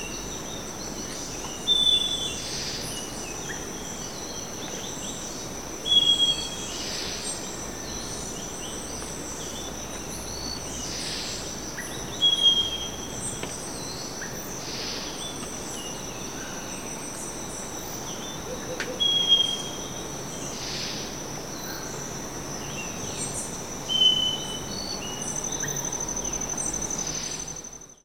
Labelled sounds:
Southern Nightingale-Wren (Microcerculus marginatus)
- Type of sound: song